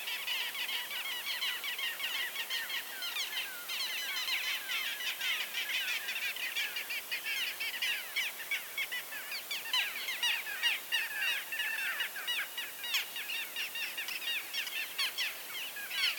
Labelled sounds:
Little Gull (Hydrocoloeus minutus)